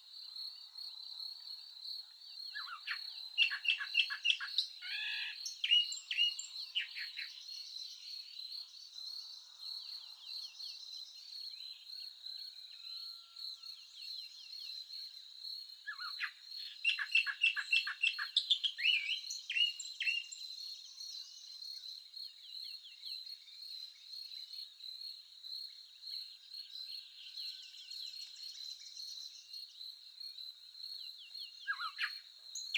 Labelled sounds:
Blue Mockingbird (Melanotis caerulescens)